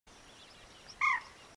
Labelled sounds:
Common Moorhen (Gallinula chloropus)
- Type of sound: call
- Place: brazo del este, sevilla, andalucía, Spain
- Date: 2015-10-14